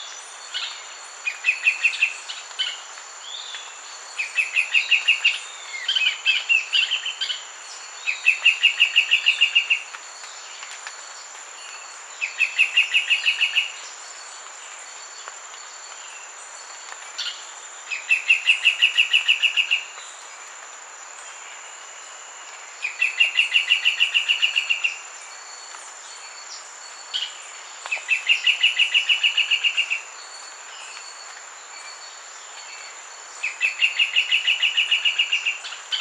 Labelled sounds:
Dusky Antbird (Cercomacroides tyrannina)
- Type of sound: call, song
- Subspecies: tyrannina
- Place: Playa de Oro, Esmeraldas Province, Ecuador
- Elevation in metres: 160
- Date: 2012-03-24 7:15
- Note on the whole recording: song and calls after playback of its own voice